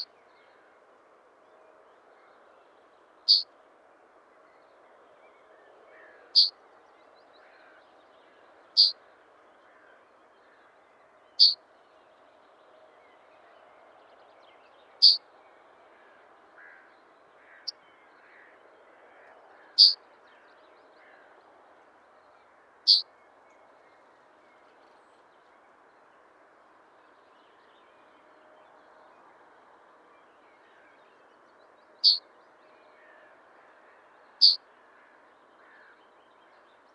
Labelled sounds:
Yellowhammer (Emberiza citrinella)
- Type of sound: call